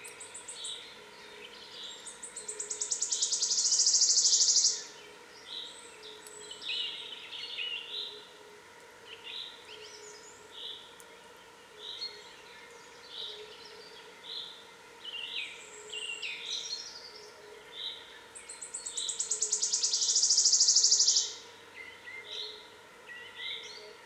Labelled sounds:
Wood Warbler (Phylloscopus sibilatrix)
- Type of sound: song